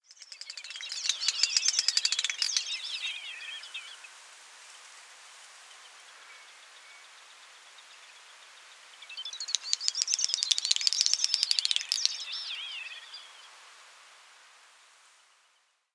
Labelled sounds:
Great Snipe (Gallinago media)
- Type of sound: song
- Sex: male
- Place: Levanger, Nord-Trøndelag, Norway
- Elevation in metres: 550
- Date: 2013-05-30 21:30